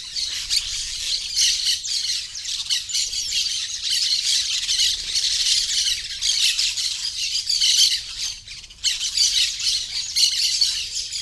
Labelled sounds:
Yellow-chevroned Parakeet (Brotogeris chiriri)
- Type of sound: song